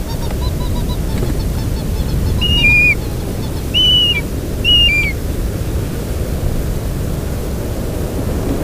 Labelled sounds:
Grey Plover (Pluvialis squatarola)
- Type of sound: flight call
- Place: Ireland (near Tacumshane), Wexford, County Wexford, Ireland
- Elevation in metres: 0
- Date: 2021-09-14 18:30